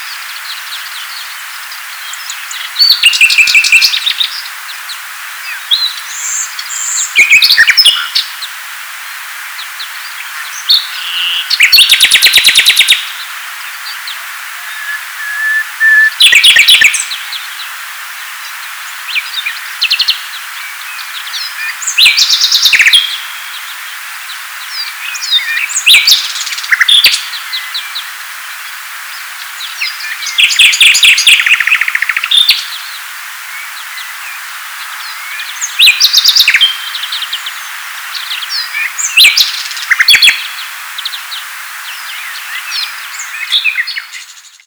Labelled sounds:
Common Nightingale (Luscinia megarhynchos)
- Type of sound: song